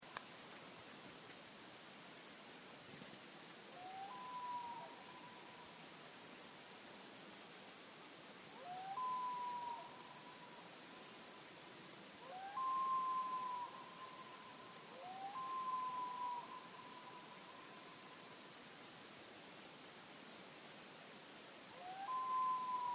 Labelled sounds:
Common Loon (Gavia immer)
- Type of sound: call, a wide array of calls are heard here. i'm not sure of their specific distinctio
- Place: Kenora, Unorganized, Kenora District, Ontario, Canada
- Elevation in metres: 340
- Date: 2013-08-25 08:30